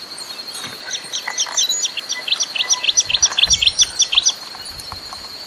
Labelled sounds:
Long-tailed Reed Finch (Donacospiza albifrons)
- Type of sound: song
- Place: Aceguá, Rio Grande do Sul, Brazil
- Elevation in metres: 130
- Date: 2021-11-06 8:37